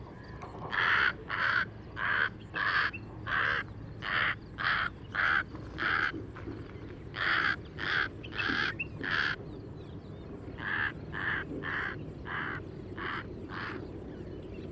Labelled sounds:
Brown-necked Raven (Corvus ruficollis)
- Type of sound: flight call
- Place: Wamm Farms, Dibba Al Fujairah, Fujairah, United Arab Emirates
- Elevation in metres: 20
- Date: 2022-10-13 08:30